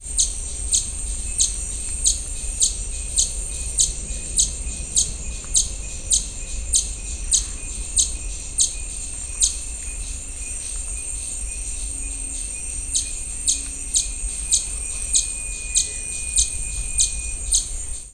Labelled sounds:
Long-tailed Hermit (Phaethornis superciliosus)
- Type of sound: song
- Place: Presidente Figueiredo, Cachoeira da Onca RPPN, Amazonas, Brazil
- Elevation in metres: 110
- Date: 2016-11-02 09:30
- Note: Campinarana- type forest in protected forest reserve